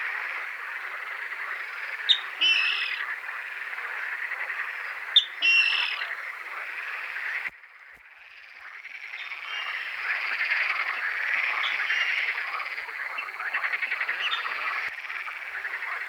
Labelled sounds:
Water Rail (Rallus aquaticus)
- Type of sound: call